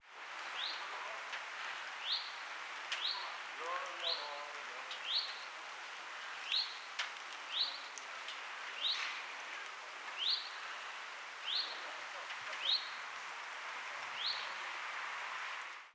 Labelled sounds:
Common Chiffchaff (Phylloscopus collybita)
- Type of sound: call
- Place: Jastarnia (near Jurata), Powiat pucki, Pomorskie, Poland
- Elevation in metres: 0
- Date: 2022-11-05 10:23